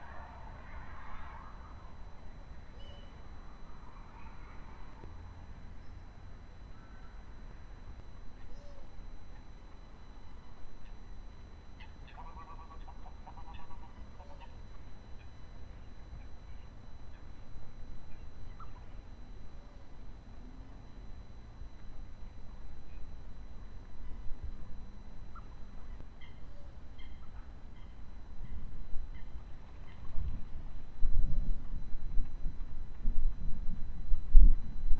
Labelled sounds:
Long-eared Owl (Asio otus)
- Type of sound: song
- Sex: female
- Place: Rotterdam, Government of Rotterdam, South Holland, Netherlands
- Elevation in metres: 0
- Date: 2023-04-07 21:38